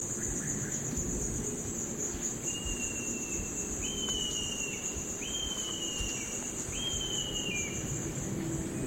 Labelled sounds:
Long-tailed Hawk (Urotriorchis macrourus)
- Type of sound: call
- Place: Parc National du Banco, Ivory Coast
- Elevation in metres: 30
- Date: 2016-04-26 08:30
- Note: Call regularly uttered